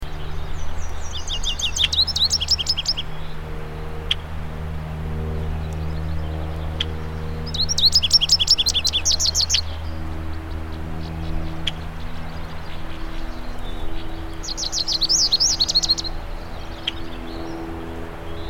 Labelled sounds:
American Goldfinch (Spinus tristis)
- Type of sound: song
- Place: White Rocks/Dry Creek Trail Area, Boulder County, Colorado, United States
- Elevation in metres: 1500
- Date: 2014-06-15 08:55
- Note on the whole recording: Bird singing from willow in Dry Creek. Occasional bits of loud RWBL song in cut. Signal amplified a few dB